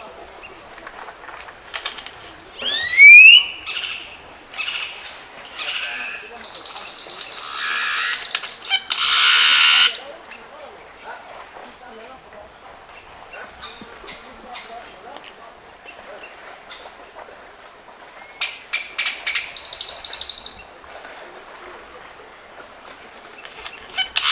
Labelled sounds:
Great-tailed Grackle (Quiscalus mexicanus)
- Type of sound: song